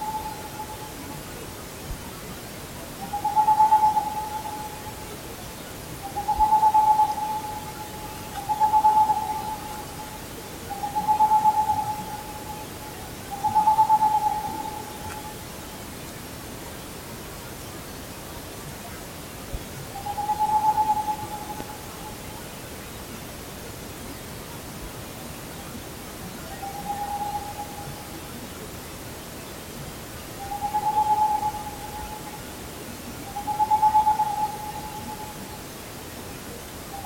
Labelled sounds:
Boreal Owl (Aegolius funereus)
- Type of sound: song